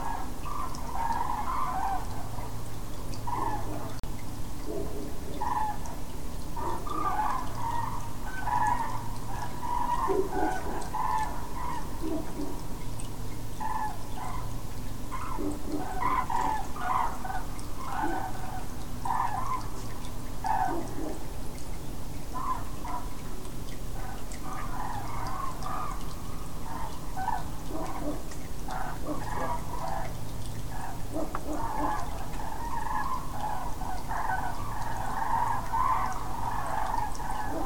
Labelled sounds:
Common Crane (Grus grus)